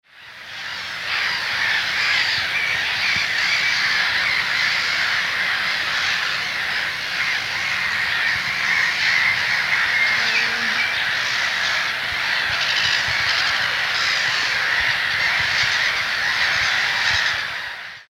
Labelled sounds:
Black-headed Gull (Chroicocephalus ridibundus)
- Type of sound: calls at colony
- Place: Gurre Sø, Denmark
- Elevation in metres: 10
- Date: 1982-05-23
- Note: Tape ref. 1B 310-321